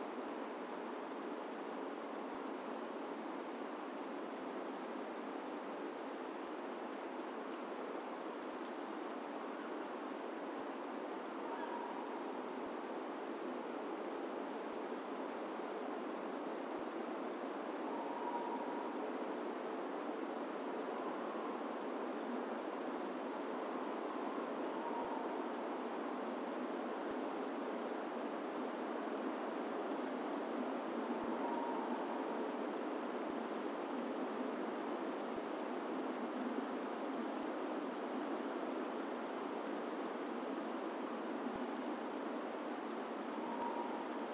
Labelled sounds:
Tawny Owl (Strix aluco)
- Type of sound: call